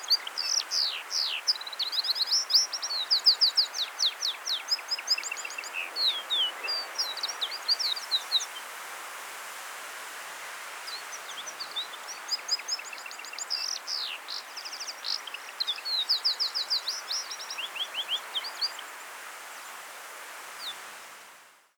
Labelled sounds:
Atlantic Canary (Serinus canaria)
- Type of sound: song